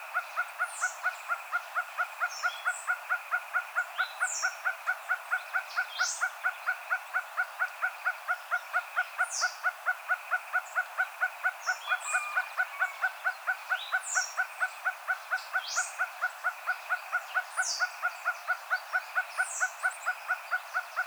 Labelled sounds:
Utcubamba Tapaculo (Scytalopus intermedius)
- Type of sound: song
- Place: Cresta San Lorenzo, Amazonas, Peru
- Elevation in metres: 3100
- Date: 2023-03-08 07:00